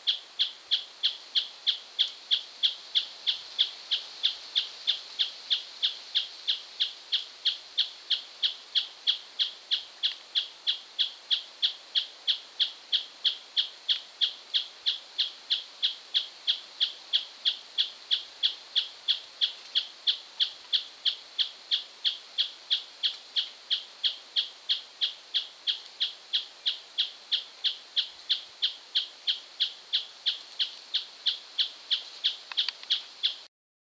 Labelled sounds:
Diamantina Tapaculo (Scytalopus diamantinensis)
- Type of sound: song